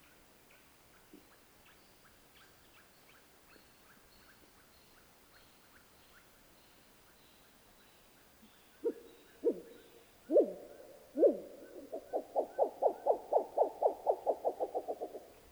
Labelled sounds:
Ferruginous Pygmy Owl (Glaucidium brasilianum)
- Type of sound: call